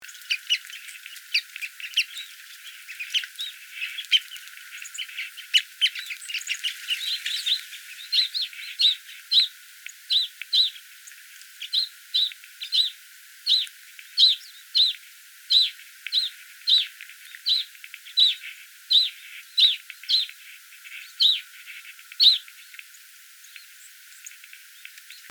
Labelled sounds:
Brown-capped Rosy Finch (Leucosticte australis)
- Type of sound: call
- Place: near Westcliffe, Custer Co., Colorado, United States
- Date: 2008-01-13 09:30
- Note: calls from a flock, followed by calls from a single individual that remained behind when the rest of the flock flew off